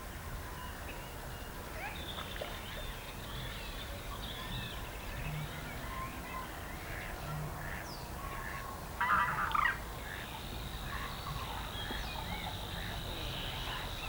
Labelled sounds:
Savi's Warbler (Locustella luscinioides)
- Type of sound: song